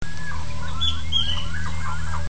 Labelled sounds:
Pale-tipped Inezia (Inezia caudata)
- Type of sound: call
- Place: La Tapia, San Bernado, Pelaya, Cesar, 08°42’N 73°47’W, Colombia
- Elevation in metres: 200
- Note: Note: Zimmer & Whitaker's review of this species group did not report the species in the Magdalena valley, but there are a number of specimens. We mist-netted one bird and recorded this one at this site